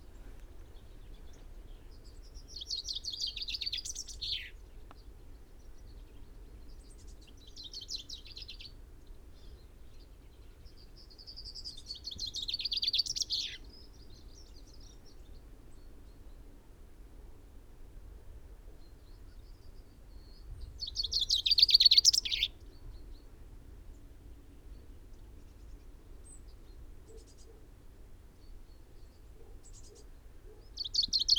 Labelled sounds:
Common Chaffinch (Fringilla coelebs)
- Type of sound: song
- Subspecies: coelebs
- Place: Ryedale District (near Helperthorpe), North Yorkshire, England, United Kingdom
- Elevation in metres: 80
- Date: 2022-01-22 08:53